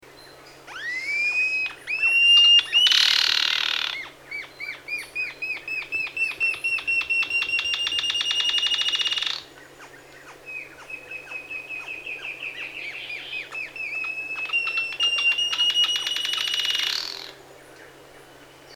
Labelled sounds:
Blue-necked Jacamar (Galbula cyanicollis)
- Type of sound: song
- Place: Parauapebas, Para, Brazil
- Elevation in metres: 440
- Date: 2020-03-03 07:00